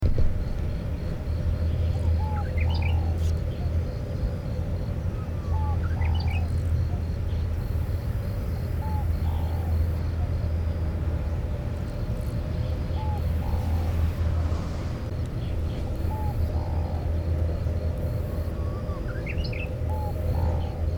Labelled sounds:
Manchurian Bush Warbler (Horornis canturians)
- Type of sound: song
- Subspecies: borealis
- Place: Shanhua Township, Taiwan
- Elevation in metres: 0
- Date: 2008-02-23